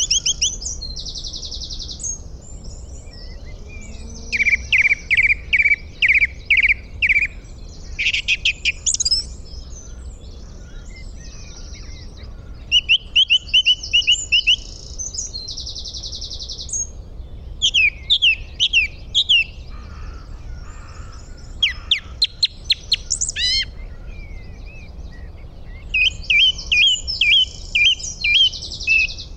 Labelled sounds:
Song Thrush (Turdus philomelos)
- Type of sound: song